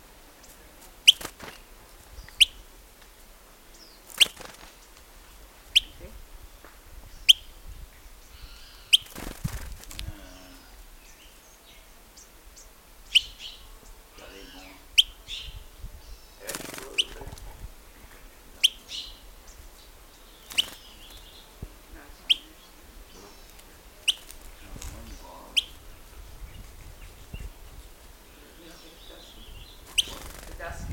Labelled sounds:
Pine Flycatcher (Empidonax affinis)
- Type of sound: call